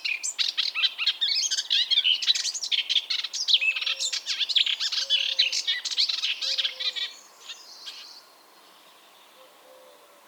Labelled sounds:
Melodious Warbler (Hippolais polyglotta)